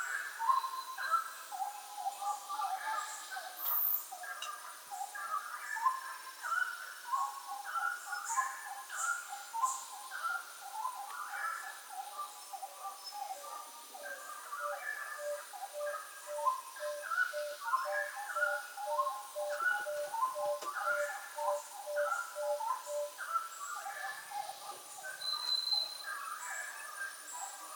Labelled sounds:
Tawny-bellied Screech Owl (Megascops watsonii)
- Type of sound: song